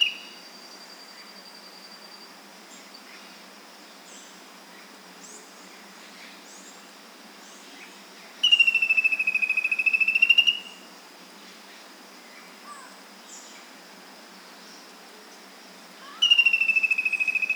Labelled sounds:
Rufous-capped Antthrush (Formicarius colma)
- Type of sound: song